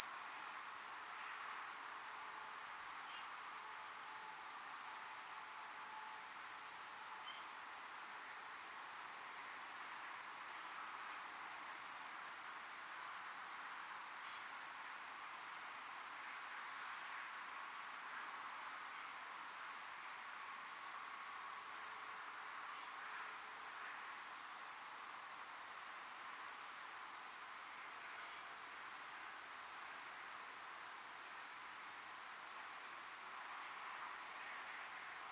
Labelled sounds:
Grey Heron (Ardea cinerea)
- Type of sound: flight call
- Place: Abcoude, De Ronde Venen, Utrecht, Netherlands
- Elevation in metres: 0
- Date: 2019-09-02 23:00
- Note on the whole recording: Blauwe reiger